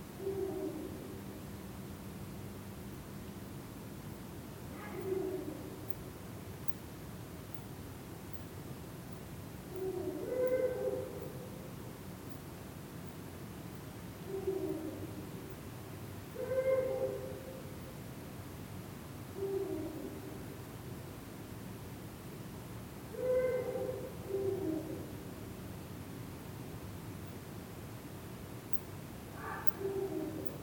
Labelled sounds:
Eurasian Eagle-Owl (Bubo bubo)